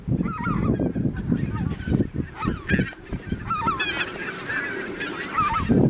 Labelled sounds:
Greater White-fronted Goose (Anser albifrons)
- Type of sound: flight call
- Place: Brandenburg, Brandenburg, Germany
- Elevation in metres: 40
- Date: 2011-12-01 09:00